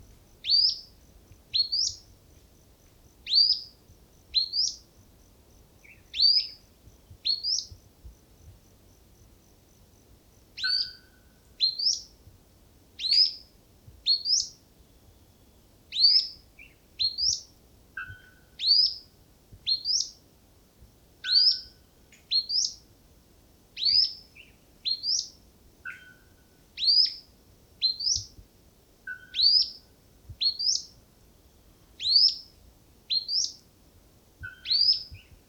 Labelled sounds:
Grey-bellied Spinetail (Synallaxis cinerascens)
- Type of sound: song
- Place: Salesópolis, São Paulo, Brazil
- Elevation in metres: 800
- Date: 2017-08-26 16:30
- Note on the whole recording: Gravação feita em mata floresta estacional, borda de mata, após playback